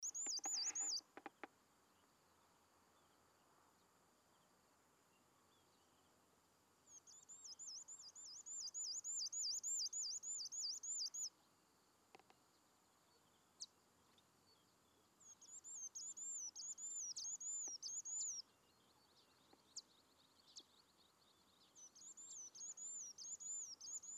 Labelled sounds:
Indochinese Bush Lark (Mirafra erythrocephala)
- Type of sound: song
- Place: Nong Khor Airfield (near Laem Chabang), Amphoe Si Racha, Chang Wat Chon Buri, Thailand
- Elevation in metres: 70
- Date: 2019-07-24 07:30
- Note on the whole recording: I'm not sure if the loud 'tzet' call is given by the lark also